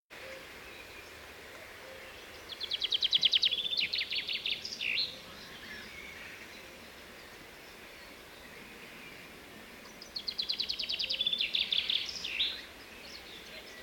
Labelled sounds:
Common Chaffinch (Fringilla coelebs)
- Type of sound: song
- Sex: male
- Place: Condé-sur-l'Escaut, Nord, Hauts-de-France, France
- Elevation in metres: 20
- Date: 2017-05-29 08:00
- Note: Telinga pro5, HP filter 400hZ 6dB